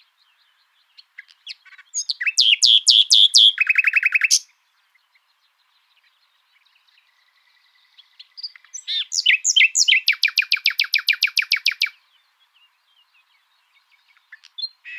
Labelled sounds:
Common Nightingale (Luscinia megarhynchos)
- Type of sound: song